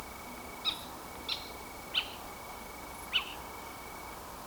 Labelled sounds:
Little Owl (Athene noctua)
- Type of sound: alarm call, call
- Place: Davron, Yvelines, Île-de-France, France
- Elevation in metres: 110
- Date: 2021-09-03 06:00